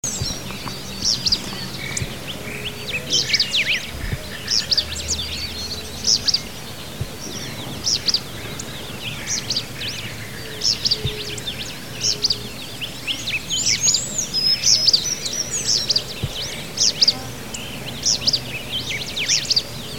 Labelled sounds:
Pale-breasted Spinetail (Synallaxis albescens)
- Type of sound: song
- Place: Santiago del Estero: Destacamento Aybal, PN Copo, Argentina
- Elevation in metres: 160
- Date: 2021-11-12 06:24